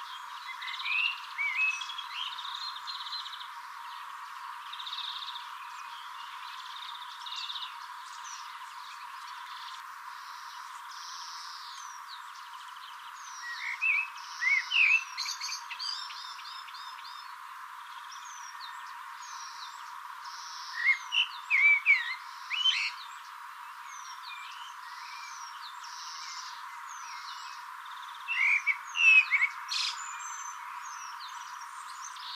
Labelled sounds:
Common Blackbird (Turdus merula)